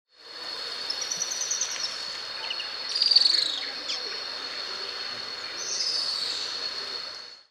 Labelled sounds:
Little Swift (Apus affinis)